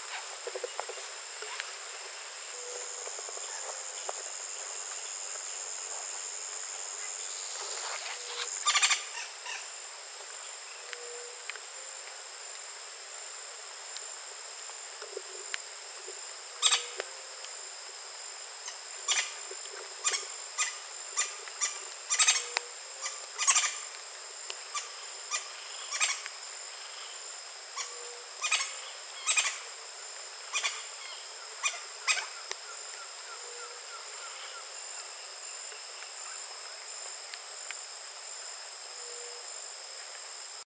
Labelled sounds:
Crimson-crested Woodpecker (Campephilus melanoleucos)